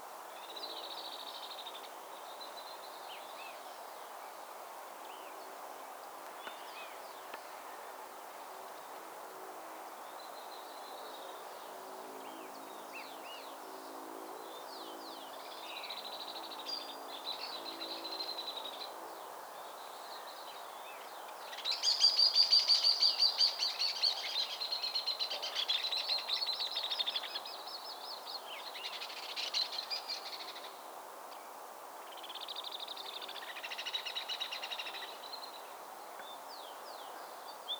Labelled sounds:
Crag Chilia (Ochetorhynchus melanurus)